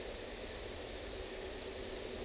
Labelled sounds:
European Robin (Erithacus rubecula)
- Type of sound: nocturnal flight call
- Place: la Ville Allio Plourhan, Côtes-d'Armor, Bretagne, France
- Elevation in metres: 80
- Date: 2022-10-19 03:30